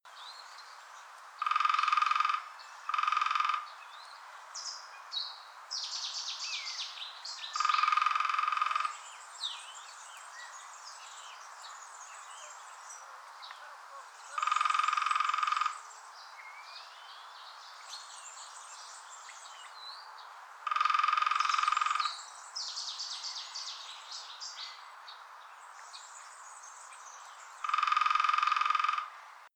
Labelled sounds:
Lesser Spotted Woodpecker (Dryobates minor)
- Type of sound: drumming
- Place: Zaragoza, Zaragoza, Aragón, Spain
- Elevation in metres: 200
- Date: 2015-03-14 09:30